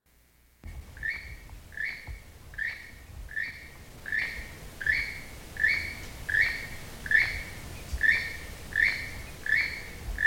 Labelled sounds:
Keel-billed Toucan (Ramphastos sulfuratus)
- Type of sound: song
- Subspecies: brevicarinatus
- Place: Ecoparque Los Besotes, Valledupar, Cesar, Colombia
- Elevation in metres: 500
- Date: 2002-11-11